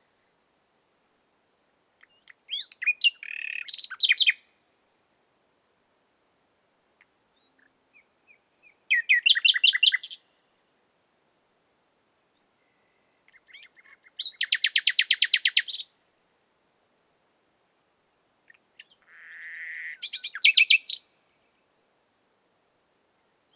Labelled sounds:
Common Nightingale (Luscinia megarhynchos)
- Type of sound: song